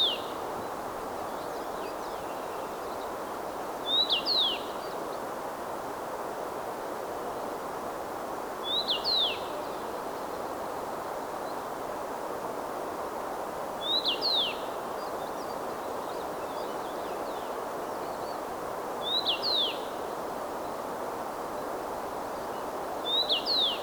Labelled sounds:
Common Rosefinch (Carpodacus erythrinus)
- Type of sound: song